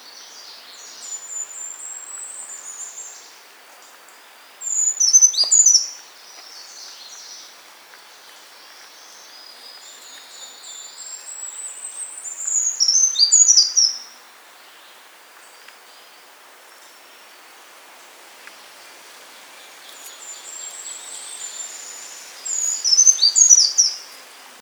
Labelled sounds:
Brown Creeper (Certhia americana)
- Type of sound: song